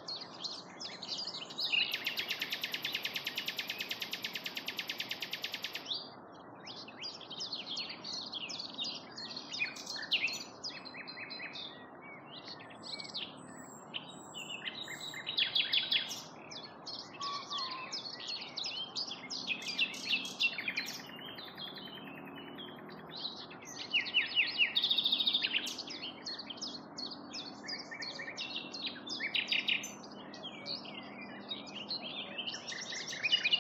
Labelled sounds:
Common Nightingale (Luscinia megarhynchos)
- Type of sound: song